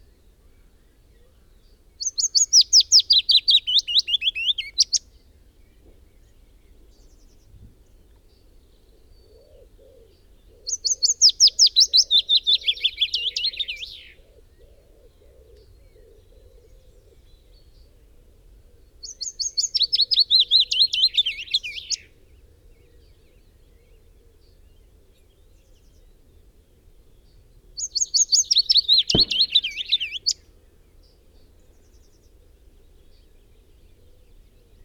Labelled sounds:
Willow Warbler (Phylloscopus trochilus)
- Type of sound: song